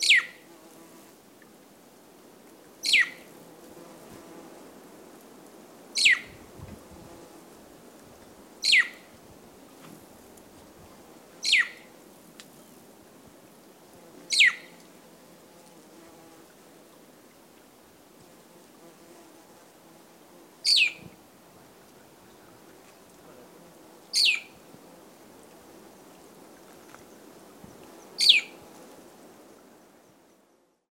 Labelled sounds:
Tawny Antpitta (Grallaria quitensis)
- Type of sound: call